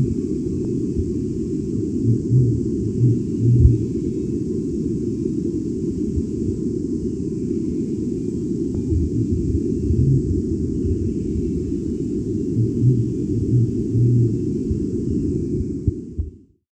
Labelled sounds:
Blue-billed Curassow (Crax alberti)
- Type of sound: booming